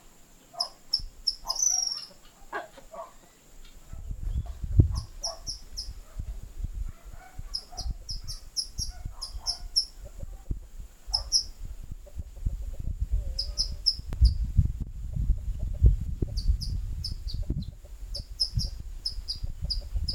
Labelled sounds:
White-throated Kingbird (Tyrannus albogularis)
- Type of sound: song
- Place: Santa Rita do Novo Destino, Goiás, Chácara Jayrson, Brazil
- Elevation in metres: 500
- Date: 2020-12-30 10:04